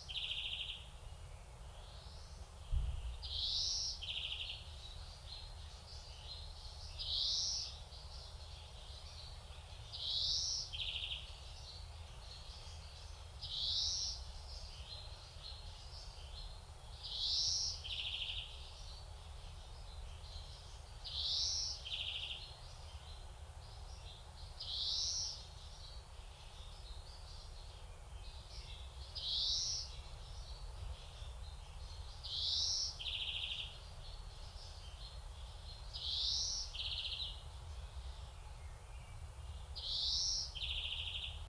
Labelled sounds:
European Greenfinch (Chloris chloris)
- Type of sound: song